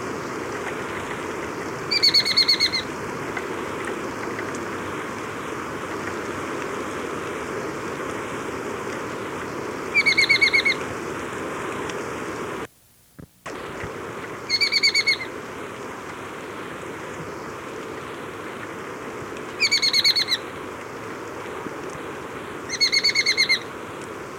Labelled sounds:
Paramo Tapaculo (Scytalopus opacus)
- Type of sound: call